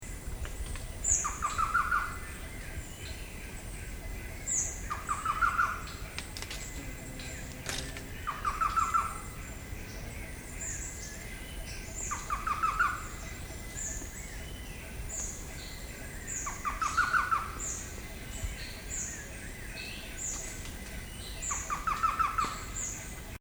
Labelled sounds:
Orange-breasted Trogon (Harpactes oreskios)
- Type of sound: song
- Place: Ban Bang Thieo, Khao Nor Chuchi, Krabi, Thailand
- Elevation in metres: 80
- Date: 2002-04-10